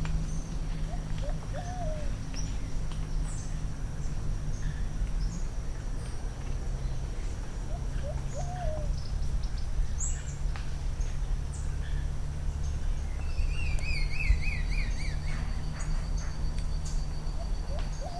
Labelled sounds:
Brown-billed Scythebill (Campylorhamphus pusillus)